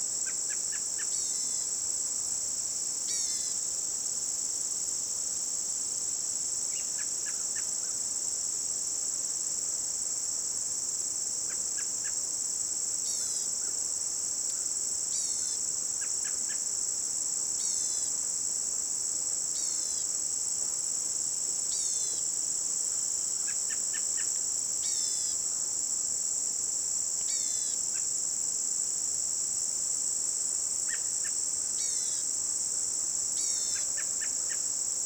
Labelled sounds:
Blue-grey Gnatcatcher (Polioptila caerulea)
- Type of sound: call